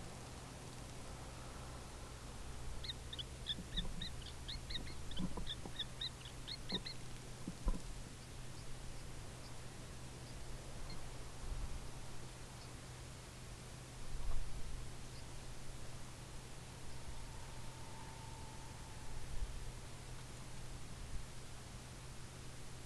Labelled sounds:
Quailfinch (Ortygospiza atricollis)
- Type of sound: song